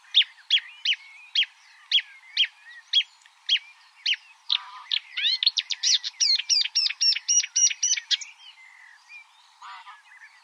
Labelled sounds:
Marsh Warbler (Acrocephalus palustris)
- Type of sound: song